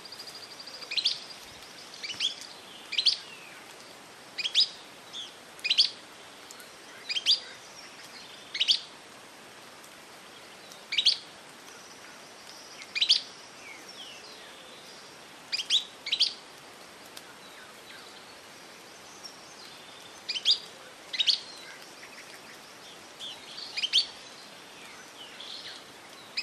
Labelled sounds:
Tawny-crowned Pygmy Tyrant (Euscarthmus meloryphus)